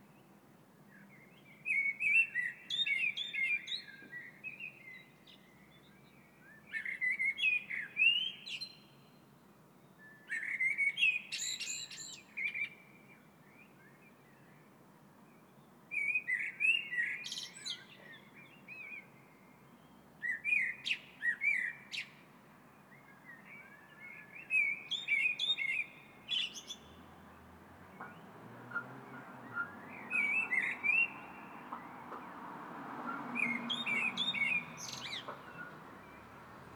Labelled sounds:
Common Blackbird (Turdus merula)